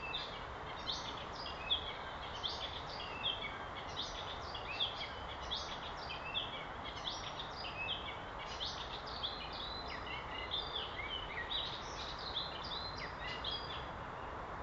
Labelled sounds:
Icterine Warbler (Hippolais icterina)
- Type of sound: song